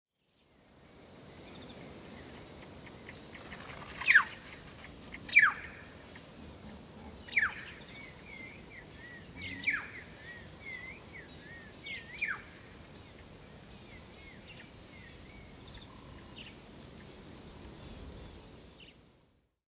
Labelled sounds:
Black-headed Oriole (Oriolus larvatus)
- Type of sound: call
- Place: Manyeleti Game Reserve, South Africa
- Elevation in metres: 360
- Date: 2023-08-31 06:30